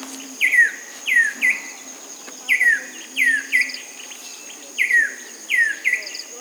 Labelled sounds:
African Emerald Cuckoo (Chrysococcyx cupreus)
- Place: Busiro (near Ziba), Wilaya ya Wakiso, Mkoa wa Kati, Uganda
- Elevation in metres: 1200
- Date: 2023-05-01 13:00